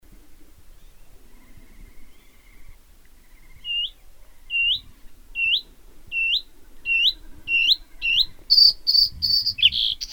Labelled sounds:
Bluethroat (Luscinia svecica)
- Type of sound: song
- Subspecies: svecica
- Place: Biebrza river, Poland
- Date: 2010-04-26 00:00
- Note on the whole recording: night type of song - stanzas short diversified and long periods of silence between stanzas - I think so, Otters in the background